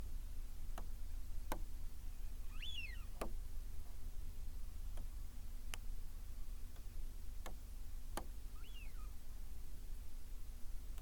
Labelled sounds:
Eurasian Wigeon (Mareca penelope)
- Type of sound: call, flight call, nocturnal flight call
- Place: Flamborough, East Riding of Yorkshire, England, United Kingdom
- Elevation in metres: 50
- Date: 2024-03-06 00:34